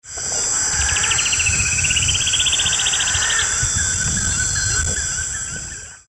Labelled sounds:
Striped Woodcreeper (Xiphorhynchus obsoletus)
- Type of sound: song
- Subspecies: palliatus
- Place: Orellana: Laguna Añangu ('Napo Wildlife Center'), s-bank Río Napo, Ecuador
- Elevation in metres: 230
- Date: 1995-12-12 18:00